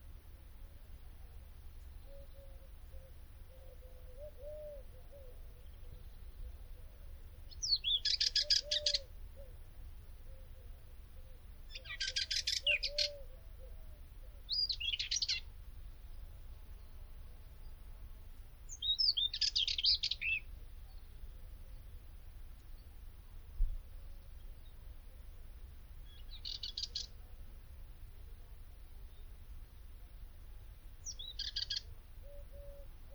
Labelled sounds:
Sardinian Warbler (Curruca melanocephala)